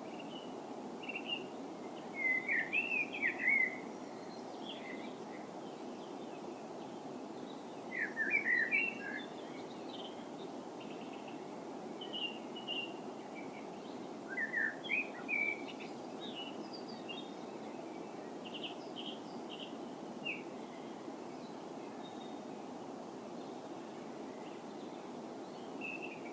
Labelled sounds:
Common Blackbird (Turdus merula)
- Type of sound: song